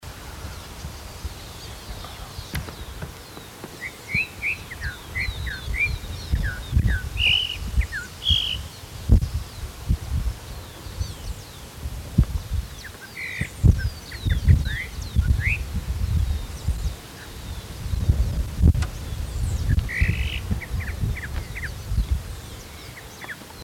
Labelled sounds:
Tropical Mockingbird (Mimus gilvus)
- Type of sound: song
- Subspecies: tolimensis
- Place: Imbabura: Salinas, Ecuador
- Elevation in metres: 1613
- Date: 2012-01-26